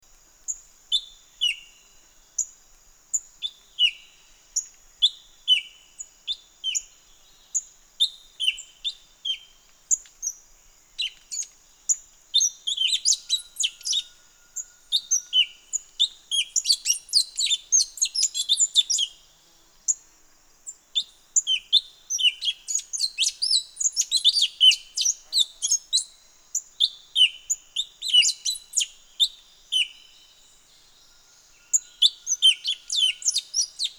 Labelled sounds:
Orange-throated Tanager (Wetmorethraupis sterrhopteron)
- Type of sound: call, song
- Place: Shaime cutoff road, Zamora-Chinchipe, Ecuador
- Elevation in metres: 940
- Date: 2011-08-13 10:00
- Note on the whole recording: calls and song from a pair of birds in response to playback